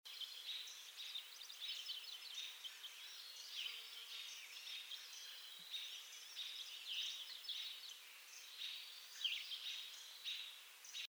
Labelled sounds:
Red Crossbill (Loxia curvirostra)
- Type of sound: flight call
- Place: Twilight Campground, Pinaleno Mountains, Graham County, Arizona, United States
- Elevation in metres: 2200
- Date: 2013-06-30 05:44
- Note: bad recording, but looks like Type 6